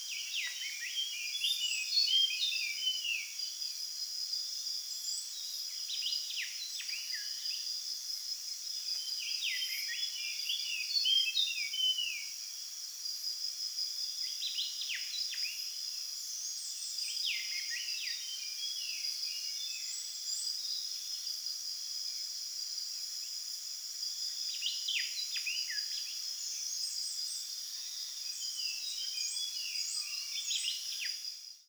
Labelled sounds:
Yellow-ringed White-eye (Heleia wallacei)
- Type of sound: song